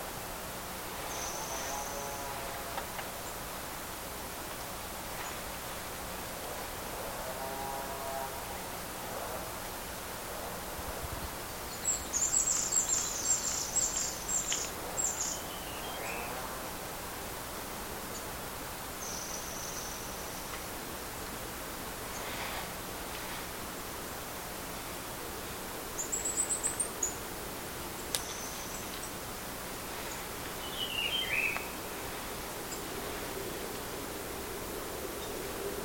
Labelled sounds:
White-sided Flowerpiercer (Diglossa albilatera)
- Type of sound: song